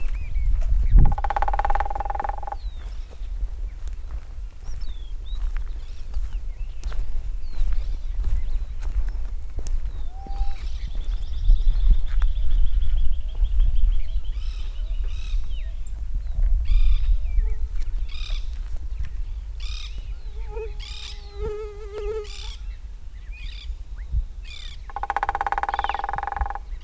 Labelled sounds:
Black-bodied Woodpecker (Dryocopus schulzii)
- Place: Fortin Toledo, Dep. Boqueron, Paraguay
- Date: 2009-10-17 17:00